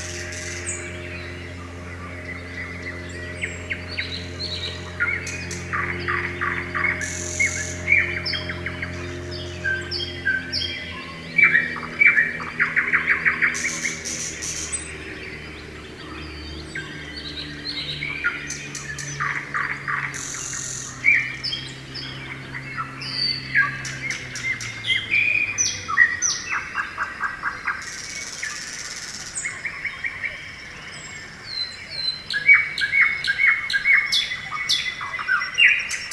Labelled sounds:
Thrush Nightingale (Luscinia luscinia)
- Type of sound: song